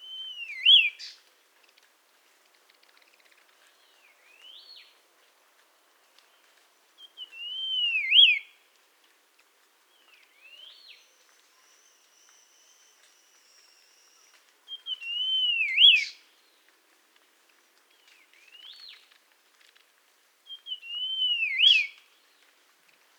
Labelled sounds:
Sunda Bush Warbler (Horornis vulcanius)
- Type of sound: song